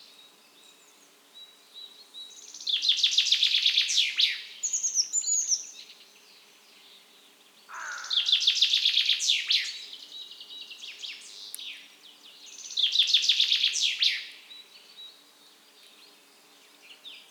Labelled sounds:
Common Chaffinch (Fringilla coelebs)
- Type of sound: song